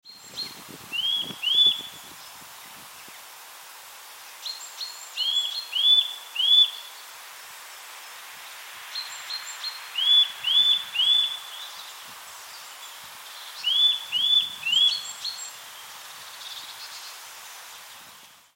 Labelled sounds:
Eurasian Nuthatch (Sitta europaea)
- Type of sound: song
- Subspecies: caesia
- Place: Clandon, Surrey, United Kingdom
- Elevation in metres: 80
- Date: 2009-01-18 09:00